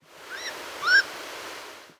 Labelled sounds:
Fieldfare (Turdus pilaris)
- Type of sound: flight call
- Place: Sandvika, Lierne, Trøndelag, Norway
- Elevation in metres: 480
- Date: 2021-10-21 10:00